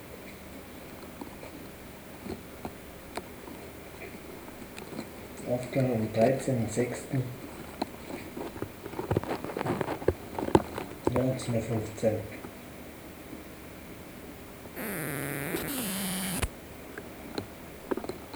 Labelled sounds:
Poecilimon pulcher
- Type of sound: calling song
- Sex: male
- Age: adult
- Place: Aydin, Dilek Yarimadasi Milli Parki (ca. 20 km wsw Söke) (27° 12' E, 37° 42' N), elev. 5 m, coll. K.-G. Heller, location: loc_HEL00002, Turkey
- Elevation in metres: 5
- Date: 2000-06-12
- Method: studio recording
- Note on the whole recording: original filename: POPU0008.wav, Mikro bei 3321, 3322 daneben singend; mit Kommentar; Männchen 1 im Hintergrund